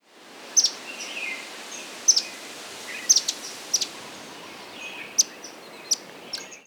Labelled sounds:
Reunion Olive White-eye (Zosterops olivaceus)
- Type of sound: call
- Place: Forêt de Mare Longue, Saint-Philippe, Reunion Island, France
- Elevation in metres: 120
- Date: 2017-09-27 17:30